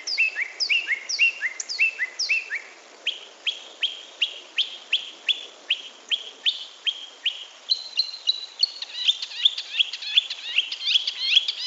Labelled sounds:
Northern Mockingbird (Mimus polyglottos)
- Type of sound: song